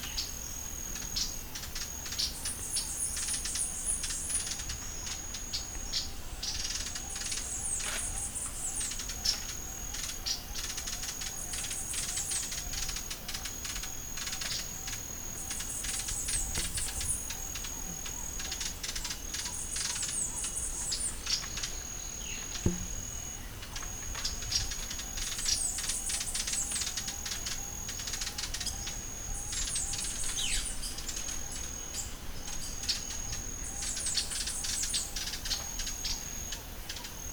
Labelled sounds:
Dusky-faced Tanager (Mitrospingus cassinii)
- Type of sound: call